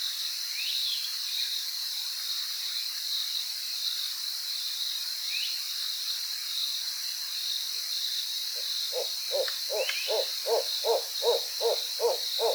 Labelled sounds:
Barred Owl (Strix varia)